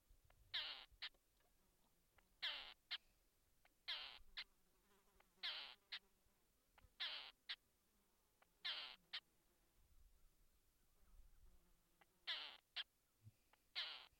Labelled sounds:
European Storm Petrel (Hydrobates pelagicus)
- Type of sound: call, song
- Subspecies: pelagicus
- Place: Skokholm Island, Pembrokeshire, United Kingdom
- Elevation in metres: 30
- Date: 2015-07-05 12:56
- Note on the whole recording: A series of 'm-ter-chick' calls from a bird in burrow G11, a chamber inside a stone wall. Calling induced by playing a short burst of purr calls from another bird. Purring in other recordings of this individual indicates it is male. Third of four recordings of this individual. One modification made to the recording: the removal of noisy portions at the start and end, so the remaining calls are not the full sequence. Length of gaps between calls not altered. Original WAV files available on request